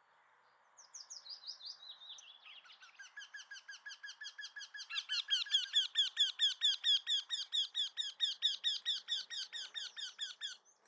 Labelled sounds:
Eurasian Wryneck (Jynx torquilla)